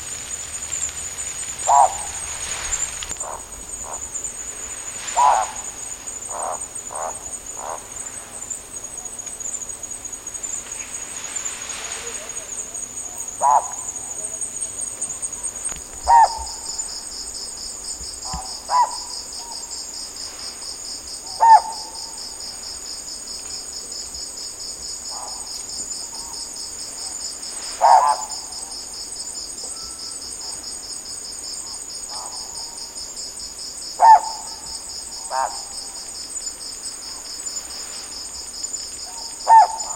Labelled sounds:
Mantanani Scops Owl (Otus mantananensis)